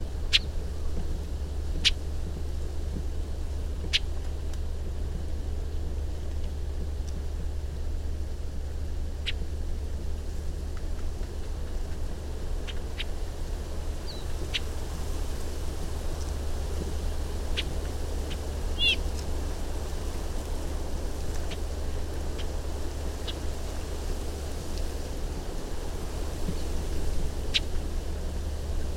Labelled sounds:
Orchard Oriole (Icterus spurius)
- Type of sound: call
- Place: Minatitlan, refineria de SAnta Alejandrina, Veracruz, Mexico
- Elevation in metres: 20
- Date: 2015-11-19 11:00
- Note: wildtronics.. two differents kinds of calls. two birds, and one of them was a First year male